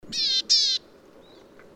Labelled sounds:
Willow Tit (Poecile montanus)
- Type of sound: call
- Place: Les Rousses, Jura, Franche-Comté, France
- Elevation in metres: 1100
- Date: 2013-11-03 07:26